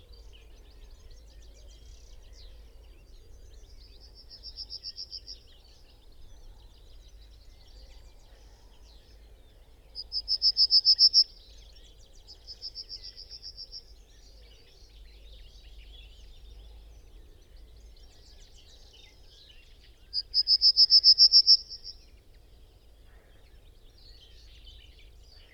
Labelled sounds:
Yellowhammer (Emberiza citrinella)
- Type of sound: song